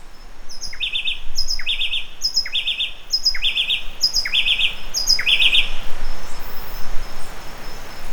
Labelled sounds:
Bay Wren (Cantorchilus nigricapillus)
- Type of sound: song
- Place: Río Mulaba, Santa Fe, Provincia de Veraguas, Panama
- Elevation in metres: 340
- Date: 2019-02-20 18:08